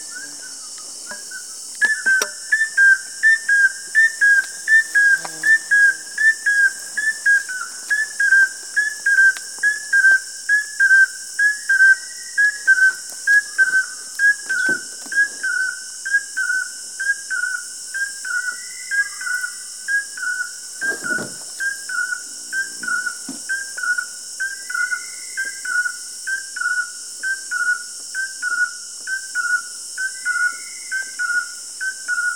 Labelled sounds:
Chestnut-headed Crake (Rufirallus castaneiceps)
- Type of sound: song
- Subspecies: coccineipes
- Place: Ramal do Noca, Rio Branco, Acre, Brazil
- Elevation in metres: 200
- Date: 2018-08-02 17:15
- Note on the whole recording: Pair of birds calling from very dense secondary vegetation beside dirt road; same as in XC431920 but on a different date